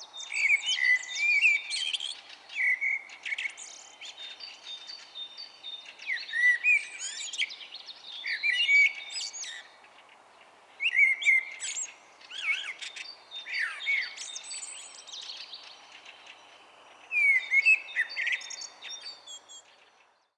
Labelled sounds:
Common Blackbird (Turdus merula)
- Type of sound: song